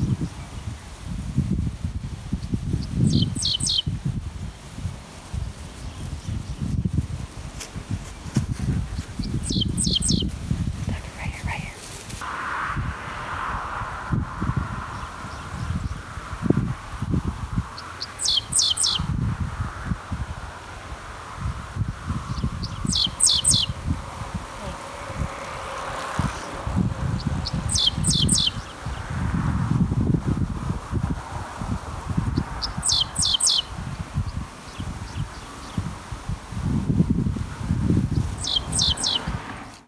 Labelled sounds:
Dickcissel (Spiza americana)
- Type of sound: song